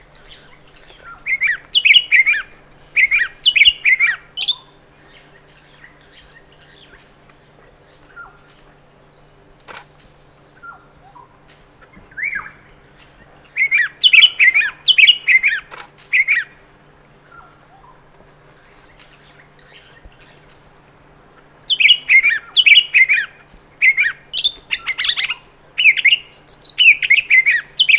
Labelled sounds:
White-throated Robin-Chat (Cossypha humeralis)
- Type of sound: song
- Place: Kruger National Park (near Kruger Park), Ehlanzeni, Mpumalanga, South Africa
- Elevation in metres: 300
- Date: 2014-04-11 08:30